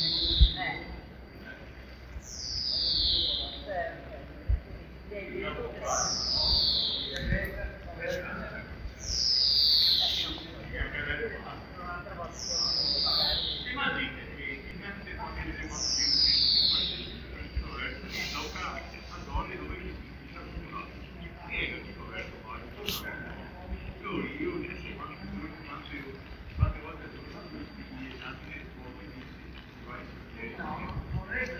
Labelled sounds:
European Greenfinch (Chloris chloris)